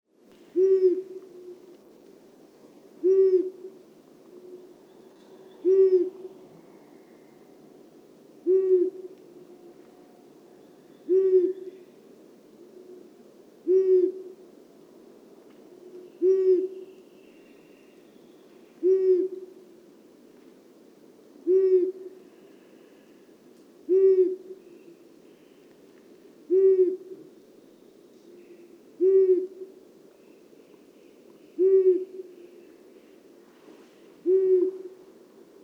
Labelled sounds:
Long-eared Owl (Asio otus)
- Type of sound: song
- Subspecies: otus
- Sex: male
- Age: adult
- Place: Powiat bełchatowski, województwo łódzkie, Poland
- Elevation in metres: 200
- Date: 2020-04-30 00:40
- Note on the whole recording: Two-three males stimulating themselves